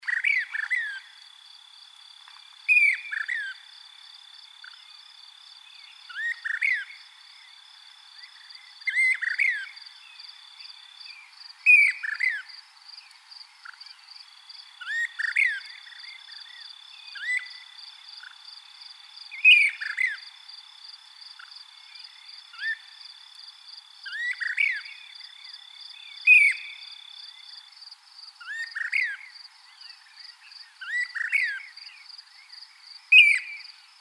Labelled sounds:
Brown-crested Flycatcher (Myiarchus tyrannulus)
- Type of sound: dawn song
- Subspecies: magister
- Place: Portal, Arizona, United States
- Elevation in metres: 1400
- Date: 2011-06-24 04:36
- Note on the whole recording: given in mesquites away from riparian